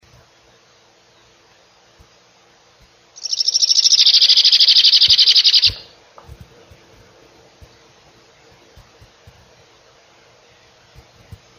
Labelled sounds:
Greenish Yellow Finch (Sicalis olivascens)
- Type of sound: song
- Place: Arequipa, Peru
- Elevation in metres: 2000
- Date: 2011-03-17